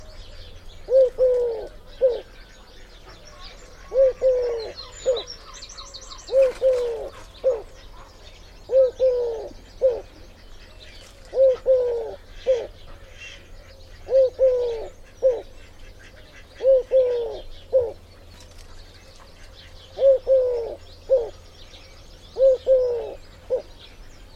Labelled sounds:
Eurasian Collared Dove (Streptopelia decaocto)
- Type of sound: song
- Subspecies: decaocto
- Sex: male
- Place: Porth Loo Lane, St Mary's, Isles of Scilly, England, United Kingdom
- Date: 2013-04-06 07:33
- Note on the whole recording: Same as XC128849. Recording unedited